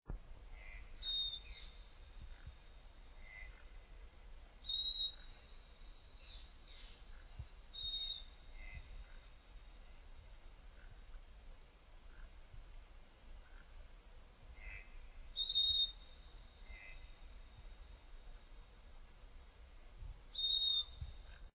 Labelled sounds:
Southern Beardless Tyrannulet (Camptostoma obsoletum)
- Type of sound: call
- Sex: female, male
- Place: Reserva Guaraní, Misiones, -26.55, -54.13, Argentina
- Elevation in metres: 460
- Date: 2005-04-05 09:30
- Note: Calls of one bird of unknown sex, perched at mid level in the forest. In background distant Toco toucan calls